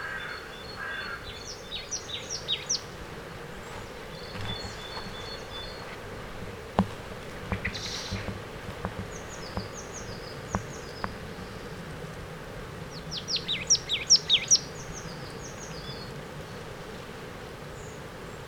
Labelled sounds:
Marsh Tit (Poecile palustris)